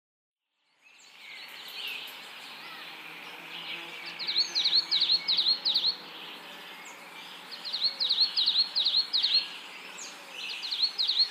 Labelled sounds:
Rufous-crowned Greenlet (Hylophilus poicilotis)
- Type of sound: song
- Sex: male
- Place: RPPN Fazenda Renópolis, Santo Antônio do Pinhal, São Paulo, Brazil
- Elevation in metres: 1400
- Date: 2017-01-02 05:30